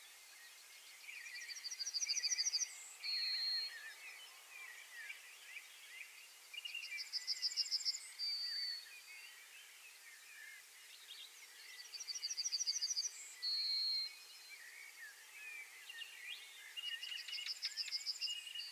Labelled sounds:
Yellowhammer (Emberiza citrinella)
- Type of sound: song